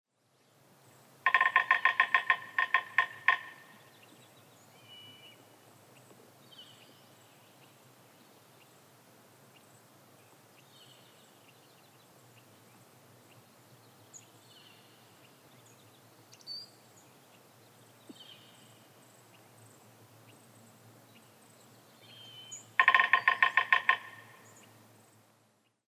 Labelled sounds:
Red-naped Sapsucker (Sphyrapicus nuchalis)
- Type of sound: drumming
- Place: United States Wenas Campground, WA, United States
- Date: 2012-07-14 07:00